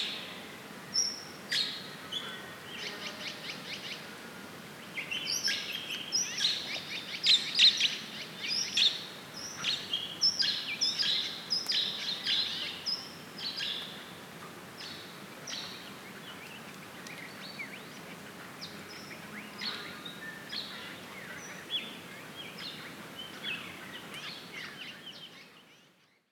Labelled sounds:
Red-rumped Parrot (Psephotus haematonotus)
- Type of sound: call